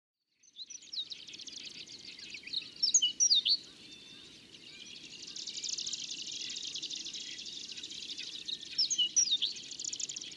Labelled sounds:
Japanese Reed Bunting (Emberiza yessoensis)
- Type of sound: song
- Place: Tonegawa, Chiba Prefecture, Japan
- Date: 2015-05-16 14:00